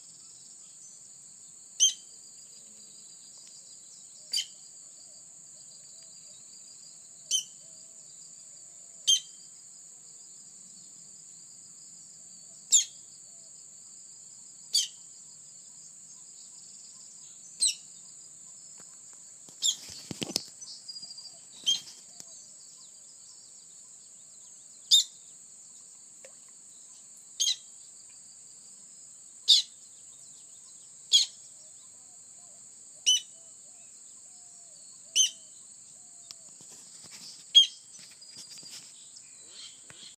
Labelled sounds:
Virginia Rail (Rallus limicola)